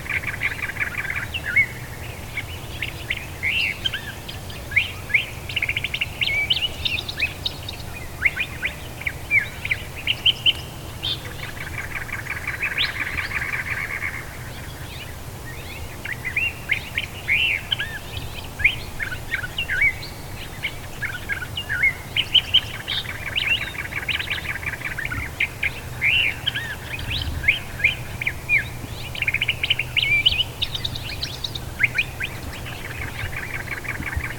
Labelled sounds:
Curve-billed Thrasher (Toxostoma curvirostre)
- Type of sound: song